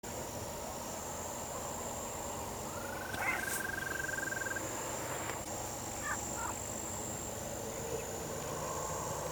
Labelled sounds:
Grey Heron (Ardea cinerea)
- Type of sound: flight call
- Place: Alat District, Bukhara Province, Uzbekistan
- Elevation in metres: 190
- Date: 2014-05-09 18:30